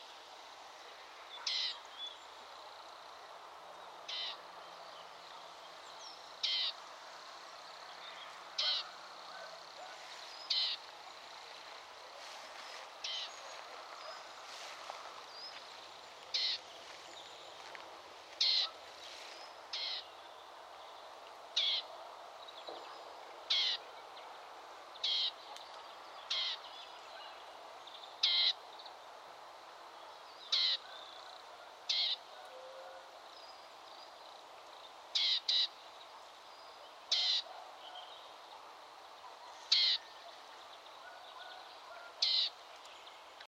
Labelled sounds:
Dartford Warbler (Curruca undata)
- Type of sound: call